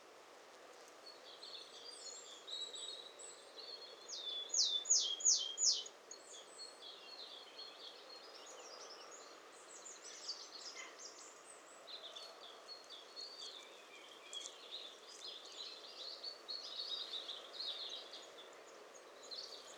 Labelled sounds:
Willow Tit (Poecile montanus)